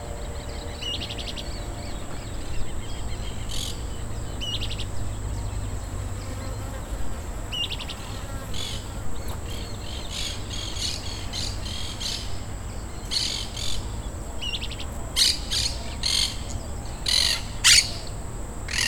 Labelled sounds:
Bran-colored Flycatcher (Myiophobus fasciatus)
- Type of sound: song
- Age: adult
- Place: Bosque de los Constituyentes, Rosario, Argentina
- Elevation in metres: 20
- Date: 2024-03-02 08:55
- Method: in the hand
- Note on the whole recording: Ejemplar cantando activamente por árboles exóticas y nativos que bordean el Arroyo Ludueña. Bird actively singing in the exotic and native trees near the Arroyo Ludueña